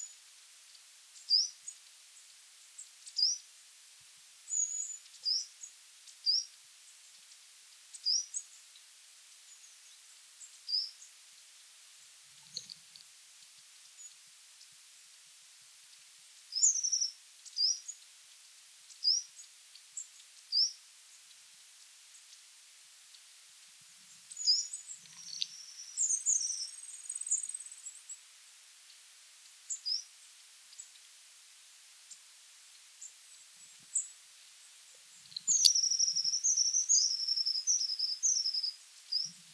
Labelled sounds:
Long-tailed Tit (Aegithalos caudatus)